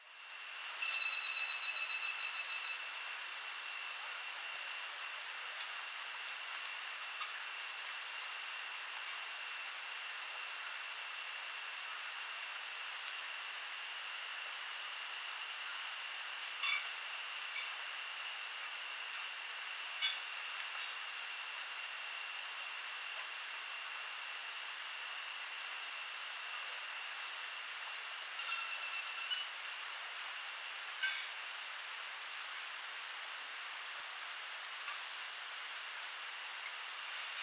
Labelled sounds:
Greater Flameback (Chrysocolaptes guttacristatus)
- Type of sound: call
- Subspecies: guttacristatus
- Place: Spring River/Konglor area, Khammouane Province, Laos
- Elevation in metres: 190
- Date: 2020-08-03 14:30
- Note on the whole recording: f. or juv. calling; at least two other birds present